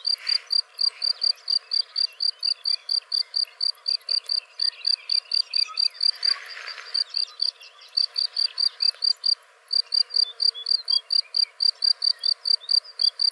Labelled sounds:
Field Cricket (Gryllus campestris)
- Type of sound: song